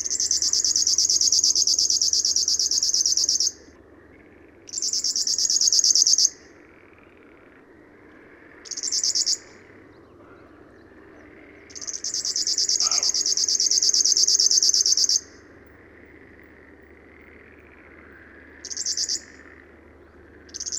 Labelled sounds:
River Warbler (Locustella fluviatilis)
- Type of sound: song